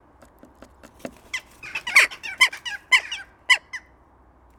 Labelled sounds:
Western Jackdaw (Coloeus monedula)
- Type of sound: call
- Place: Newcastle upon Tyne, Tyne and Wear, England, United Kingdom
- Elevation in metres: 90
- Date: 2010-01-20 14:00